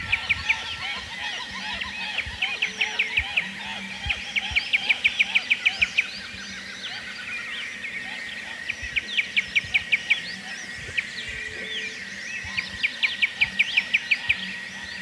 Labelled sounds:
Band-tailed Hornero (Furnarius figulus)
- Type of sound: song
- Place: West of Jeremoabo, Bahia, Brazil
- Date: 2004-01-25 05:30
- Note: ID certainty 100%. (Archiv. tape 301 side A track 21 seq. A)